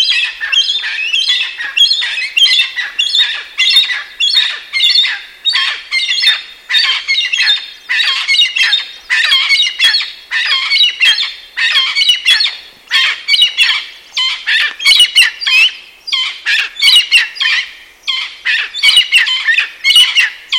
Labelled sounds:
Verreaux's Monal-Partridge (Tetraophasis obscurus)